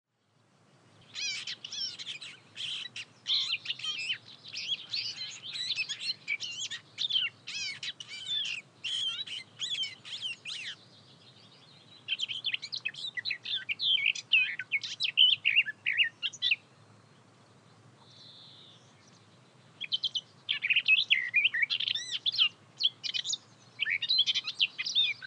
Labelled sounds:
Garden Warbler (Sylvia borin)
- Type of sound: song
- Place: Björn, Uppland, Sweden
- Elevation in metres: 50
- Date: 2012-06-06 10:35